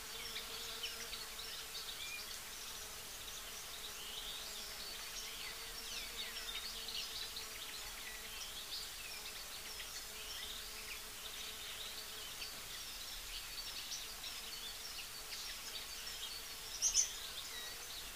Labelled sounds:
Common Linnet (Linaria cannabina)